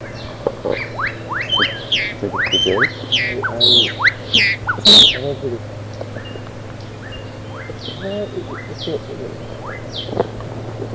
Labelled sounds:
Melodious Blackbird (Dives dives)
- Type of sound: song
- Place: Yucatan, Uxmal Ruins, Mexico
- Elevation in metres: 40
- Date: 1990-10-15